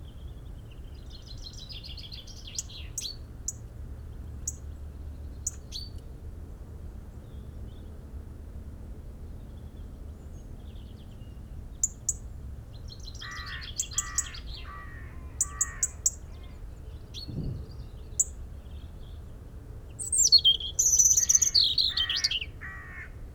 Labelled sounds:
European Robin (Erithacus rubecula)